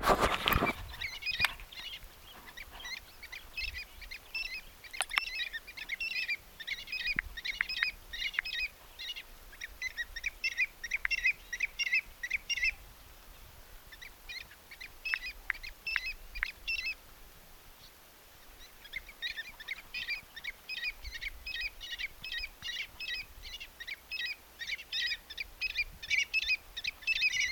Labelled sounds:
Orange River Francolin (Scleroptila gutturalis)
- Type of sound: call